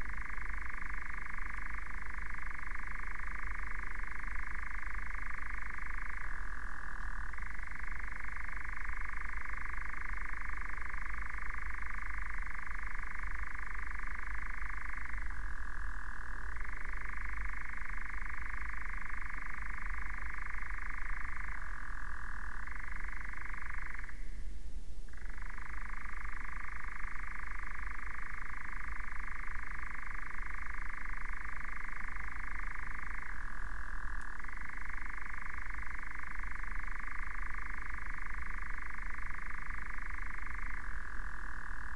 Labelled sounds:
European Nightjar (Caprimulgus europaeus)
- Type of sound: song